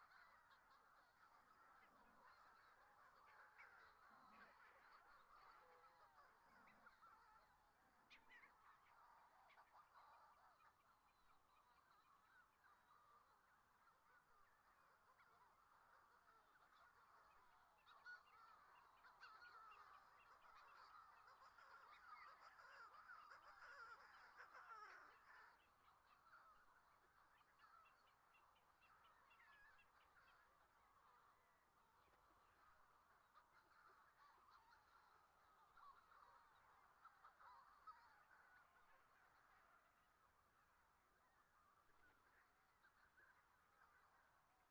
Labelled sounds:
Manx Shearwater (Puffinus puffinus)